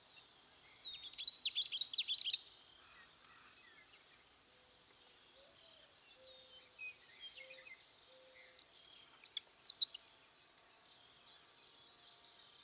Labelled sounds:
California Towhee (Melozone crissalis)
- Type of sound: song